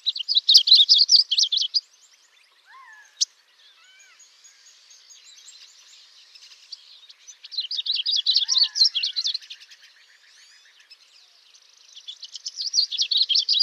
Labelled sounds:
Audubon's Warbler (Setophaga auduboni)